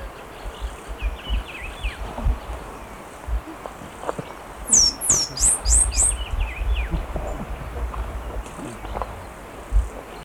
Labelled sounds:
Black-capped Sparrow (Arremon abeillei)
- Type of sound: song